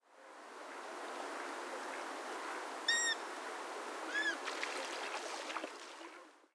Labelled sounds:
Common Gull (Larus canus)
- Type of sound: flight call
- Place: Tychy Hetmańska (near Tychy), Tychy, śląskie, Poland
- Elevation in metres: 260
- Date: 2020-02-02 15:20
- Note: City park with ponds, high pass filter 300 Hz 48 dB, ZOOM H1n